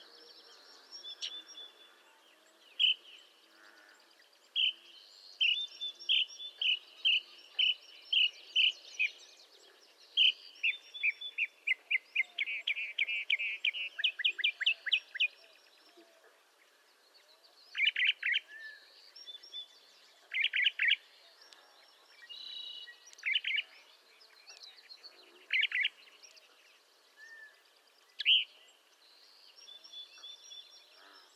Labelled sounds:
Northern Mockingbird (Mimus polyglottos)
- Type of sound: song